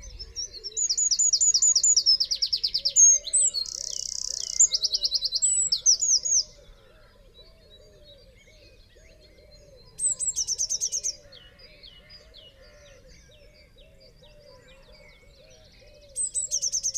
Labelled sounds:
Eurasian Wren (Troglodytes troglodytes)
- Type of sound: song